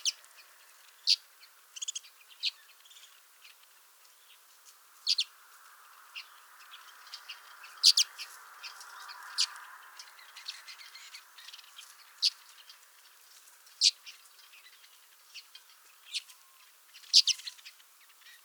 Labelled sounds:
Snow Bunting (Plectrophenax nivalis)